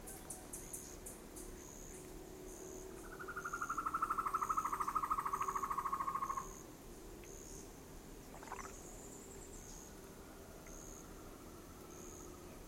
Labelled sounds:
Masked Antpitta (Hylopezus auricularis)
- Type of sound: song
- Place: Puerto Hamburgo, Riberalta, Beni, Bolivia
- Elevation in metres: 155
- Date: 2011-09-17 08:24
- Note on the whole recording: Individual #8. Natural song. Distance to mic. 10m, with indiv. #9 singing distantly in background